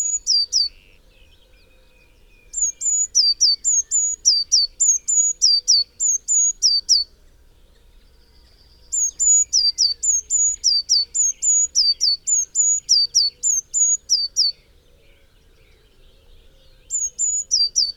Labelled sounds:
Eurasian Blue Tit (Cyanistes caeruleus)